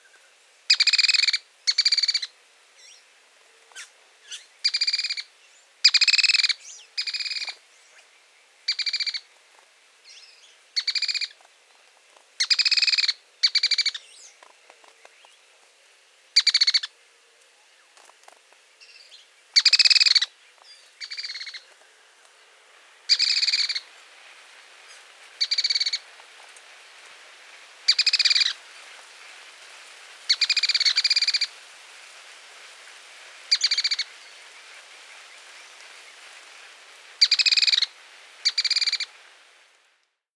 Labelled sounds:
Mouse-colored Tyrannulet (Phaeomyias murina)
- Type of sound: alarm call
- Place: Mana Dulce, Cundinamarca, Colombia
- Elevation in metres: 380
- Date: 2020-04-28 17:00
- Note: agitated calls of a adult couple, feeding a juvenile bird